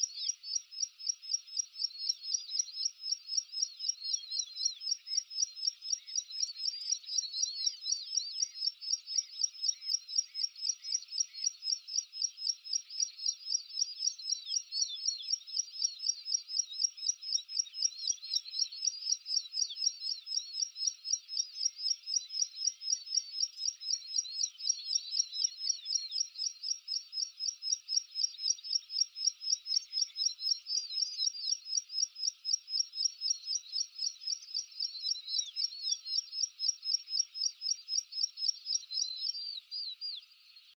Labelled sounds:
Plain Prinia (Prinia inornata)
- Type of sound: song